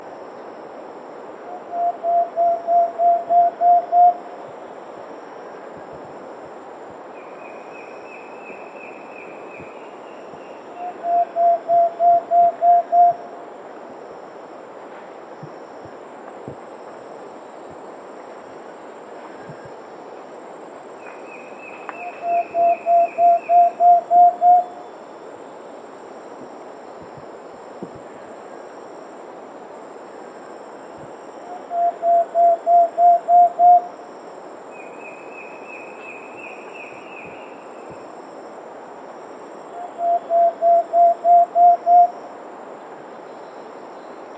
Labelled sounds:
Thrush-like Antpitta (Myrmothera campanisona)
- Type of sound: song
- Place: Roura, Beauséjour, French Guiana
- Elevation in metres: 110
- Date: 2018-03-11 10:00